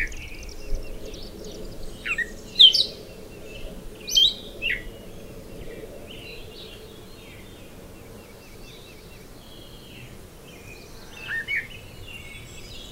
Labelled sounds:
Grey Catbird (Dumetella carolinensis)
- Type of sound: song